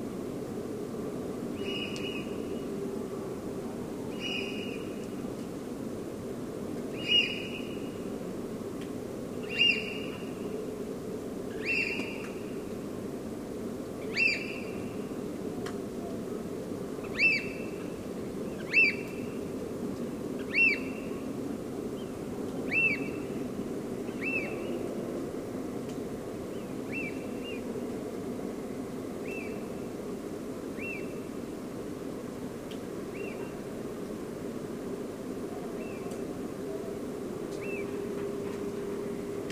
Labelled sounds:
Eurasian Oystercatcher (Haematopus ostralegus)
- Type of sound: call